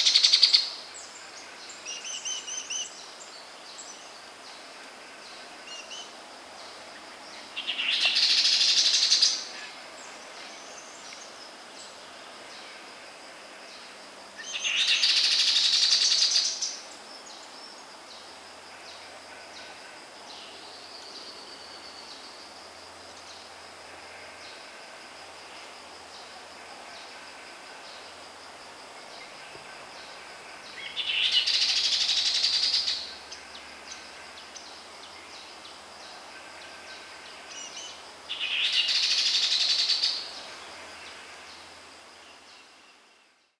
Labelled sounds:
Chestnut-capped Babbler (Timalia pileata)